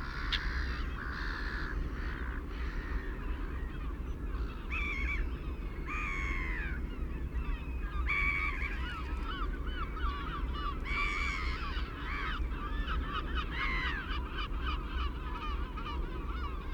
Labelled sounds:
Black-headed Gull (Chroicocephalus ridibundus)